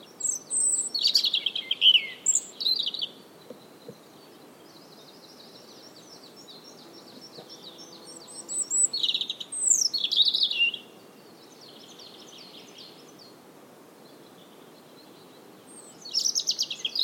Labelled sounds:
European Robin (Erithacus rubecula)
- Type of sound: song